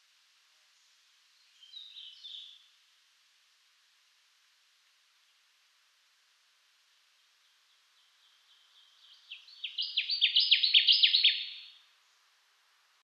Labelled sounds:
Connecticut Warbler (Oporornis agilis)
- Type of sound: song